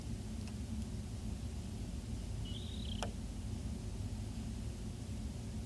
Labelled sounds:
Water Rail (Rallus aquaticus)
- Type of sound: nocturnal flight call
- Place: Heilbronn (near Leingarten), Stuttgart, Baden-Württemberg, Germany
- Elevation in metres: 170
- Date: 2021-03-09 23:20
- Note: Call from my NocMig project in the garden, the sound after call should be a raindrop